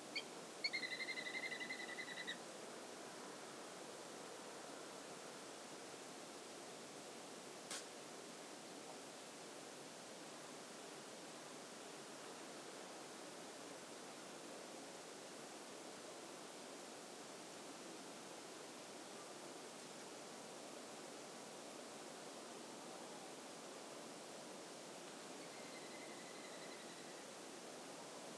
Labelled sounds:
Little Grebe (Tachybaptus ruficollis)